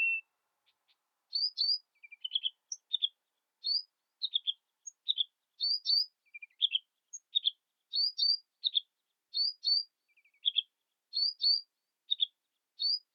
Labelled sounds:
Blyth's Reed Warbler (Acrocephalus dumetorum)
- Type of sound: song